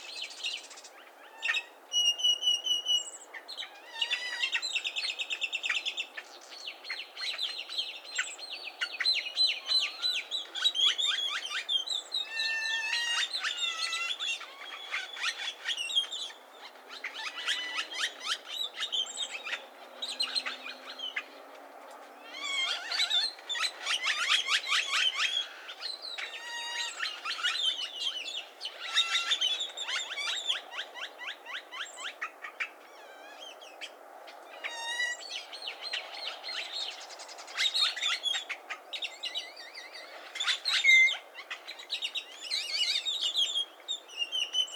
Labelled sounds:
Great-tailed Grackle (Quiscalus mexicanus)